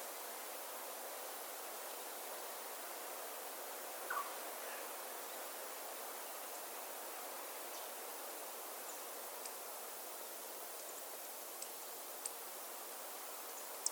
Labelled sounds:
Cinereous Tyrant (Knipolegus striaticeps)
- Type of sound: song